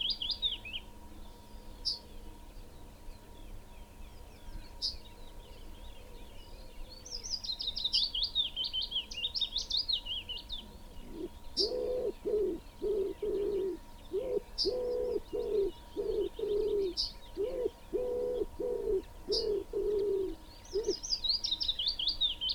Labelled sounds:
Willow Warbler (Phylloscopus trochilus)
- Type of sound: song